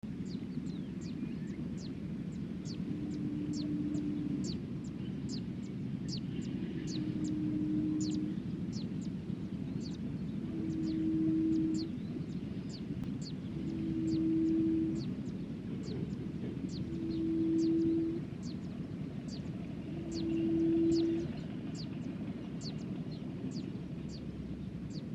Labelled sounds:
Common Buttonquail (Turnix sylvaticus)
- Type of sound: song
- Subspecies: sylvaticus
- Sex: female
- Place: sidi moussa-oualidia, el jadida, marruecos, Morocco
- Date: 2017-06-19
- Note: Sesión 14 de canto de una hembra. El ejemplar estaba muy activo cantando cada 2 o 3 minutos, algo poco usual, y lo izo desde el amanecer hasta media mañana. El torillo andaluz tiene una interesante inversión en los papeles sexuales poco frecuente en las aves, ya que la hembra, que es más colorida y casi un tercio mayor que el macho, canta y defiende el territorio mientras que él es quien incuba y cuida de los polluelos